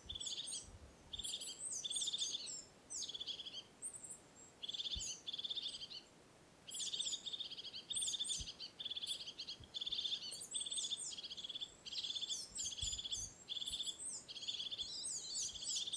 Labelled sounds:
European Crested Tit (Lophophanes cristatus)
- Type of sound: song